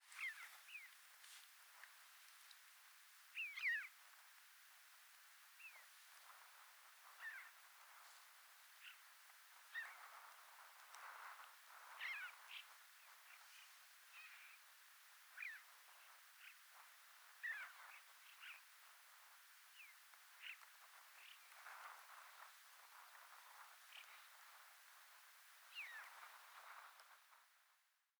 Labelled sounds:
Alpine Chough (Pyrrhocorax graculus)
- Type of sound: flight call
- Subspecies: forsythi
- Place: Gorno-Badakhshan Autonomous Province, Tajikistan
- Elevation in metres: 3800
- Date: 2022-06-18 09:30